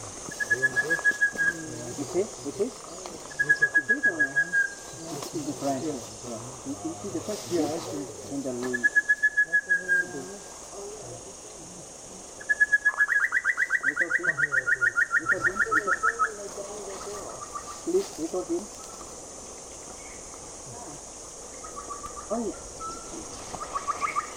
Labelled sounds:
Rufous Vanga (Schetba rufa)
- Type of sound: call
- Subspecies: occidentalis
- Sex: male
- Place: Mahajanga Province; Ankarafantsika National Park, Madagascar
- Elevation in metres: 180
- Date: 2016-11-09 09:30
- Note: A male and two females were here, this is the male doing most of the calling